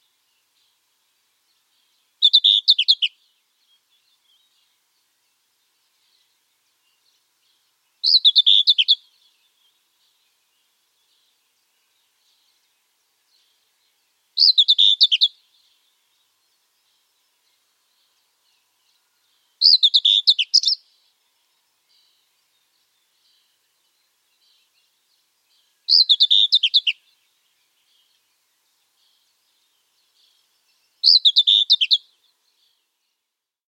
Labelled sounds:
Common Whitethroat (Curruca communis)
- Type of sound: song